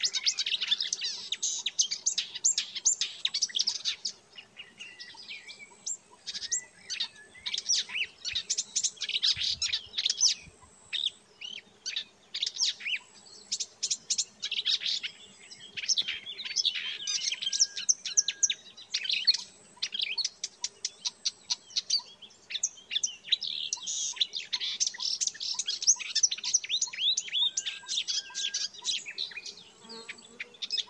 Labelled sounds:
Marsh Warbler (Acrocephalus palustris)